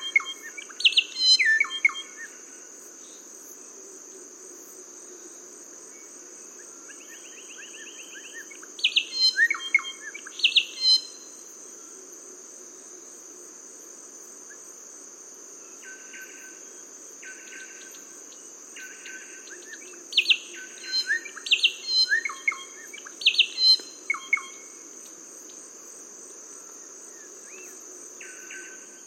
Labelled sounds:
Spangled Drongo (Dicrurus bracteatus)
- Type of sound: song